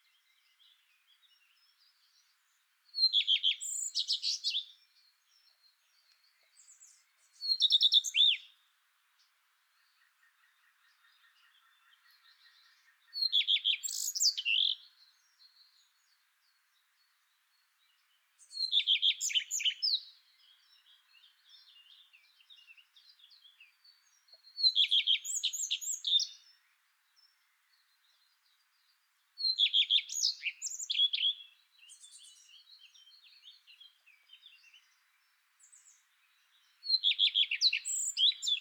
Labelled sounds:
Common Redstart (Phoenicurus phoenicurus)
- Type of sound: song